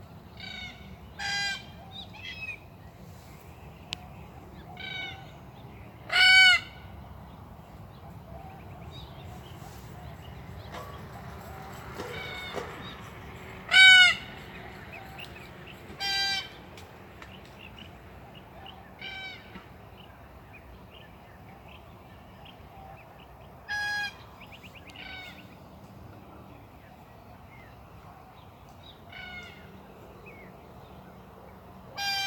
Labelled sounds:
Red-tailed Black Cockatoo (Calyptorhynchus banksii)
- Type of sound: call